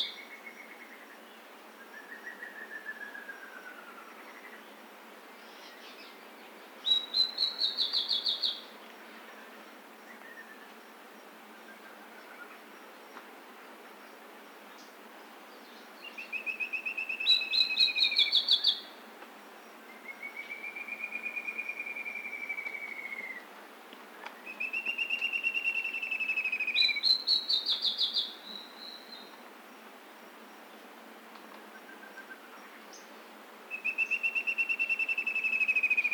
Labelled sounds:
Dull-mantled Antbird (Sipia laemosticta)
- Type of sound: Loudsong (natural)